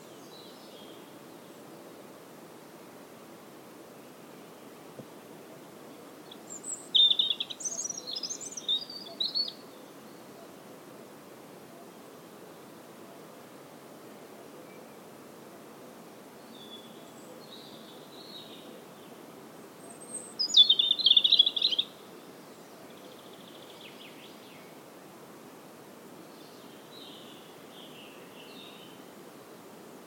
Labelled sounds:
European Robin (Erithacus rubecula)
- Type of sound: song